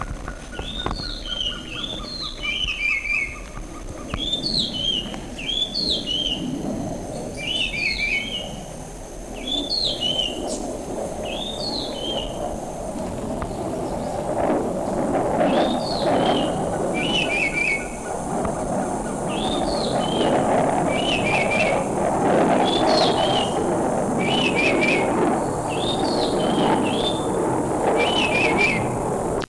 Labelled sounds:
White-breasted Wood Wren (Henicorhina leucosticta)
- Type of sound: duet, song
- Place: Canopy Tower, Panama
- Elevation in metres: 240
- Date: 2000-12-24
- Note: Jet in background at end